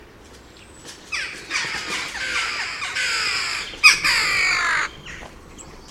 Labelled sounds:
Western Jackdaw (Coloeus monedula)
- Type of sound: flight call
- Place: Great Britain (near Malmesbury), Wiltshire, England, United Kingdom
- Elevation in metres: 80
- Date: 2020-10-18 07:30